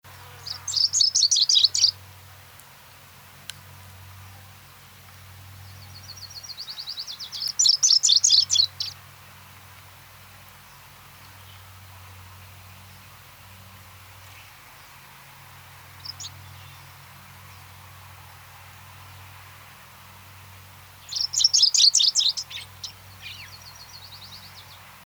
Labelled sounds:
MacGillivray's Warbler (Geothlypis tolmiei)
- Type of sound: song
- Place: Corn Creek Field Station, Desert NWR, NV, United States
- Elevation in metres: 900
- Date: 2018-05-22 09:00